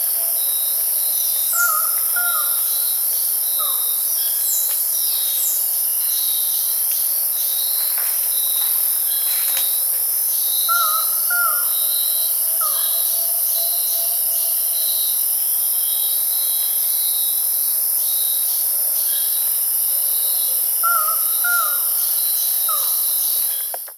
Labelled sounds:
Buckley's Forest Falcon (Micrastur buckleyi)
- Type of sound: song
- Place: Wild Sumaco, Napo, Ecuador
- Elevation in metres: 1700
- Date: 2023-10-09 18:30